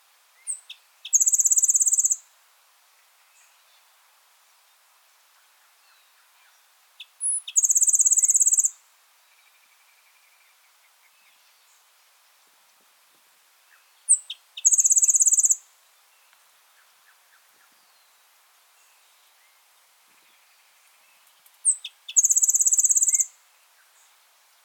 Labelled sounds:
Rufous-winged Sparrow (Peucaea carpalis)
- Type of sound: song
- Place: Santa Gertrudis Lane, Arizona, United States
- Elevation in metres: 1000
- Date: 2018-08-12 12:56